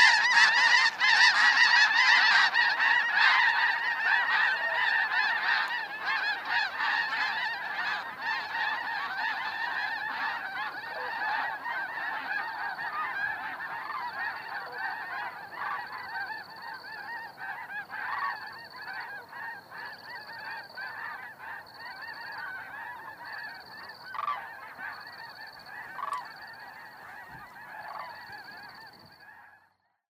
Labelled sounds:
Snow Goose (Anser caerulescens)
- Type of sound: flight call